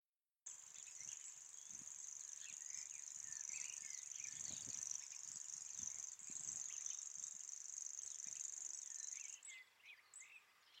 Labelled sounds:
Common Grasshopper Warbler (Locustella naevia)
- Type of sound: song
- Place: Bollène, Vaucluse, Provence-Alpes-Côte d'Azur, France
- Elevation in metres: 50
- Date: 2020-04-30 10:30